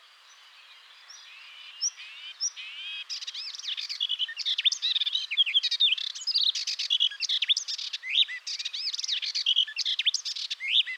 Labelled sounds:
Melodious Warbler (Hippolais polyglotta)
- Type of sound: song